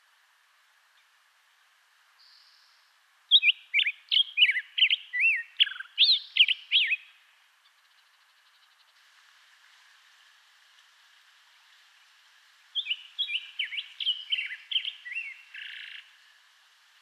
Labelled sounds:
Black-headed Grosbeak (Pheucticus melanocephalus)
- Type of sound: song